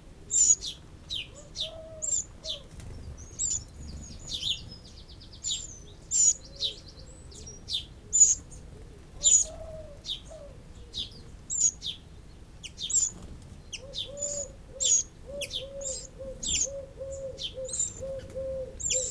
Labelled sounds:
Eurasian Wren (Troglodytes troglodytes)
- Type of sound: call